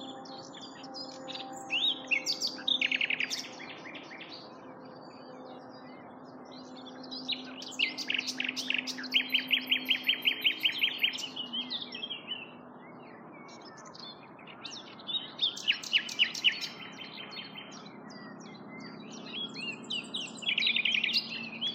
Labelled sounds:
Common Nightingale (Luscinia megarhynchos)
- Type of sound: song